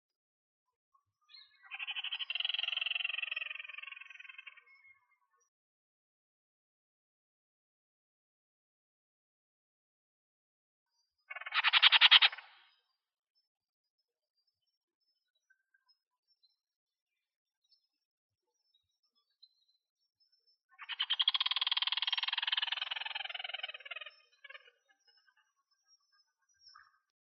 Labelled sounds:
Grey-breasted Crake (Laterallus exilis)
- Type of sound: song
- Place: Mata da Ozara, São Sebastião do Tocantins, Tocantins, Brazil
- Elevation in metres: 110
- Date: 2014-07-03 17:00